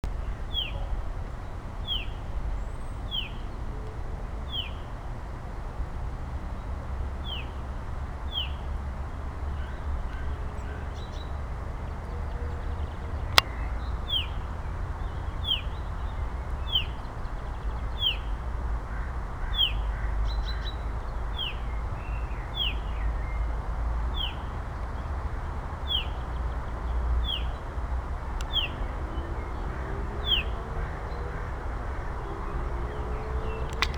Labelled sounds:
Common Chaffinch (Fringilla coelebs)
- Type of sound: call
- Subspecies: solomkoi
- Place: Simferopol, Ukraine
- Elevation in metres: 260
- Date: 2018-04-19 09:00
- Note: city garden